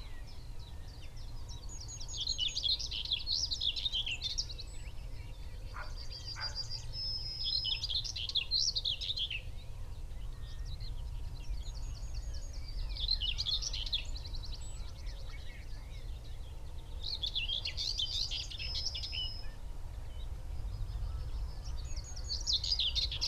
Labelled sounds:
Common Chiffchaff (Phylloscopus collybita)